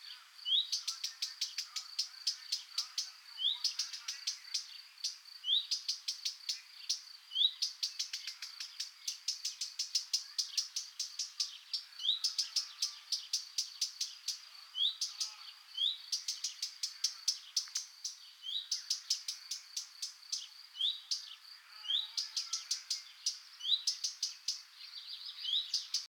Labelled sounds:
Common Redstart (Phoenicurus phoenicurus)
- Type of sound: alarm call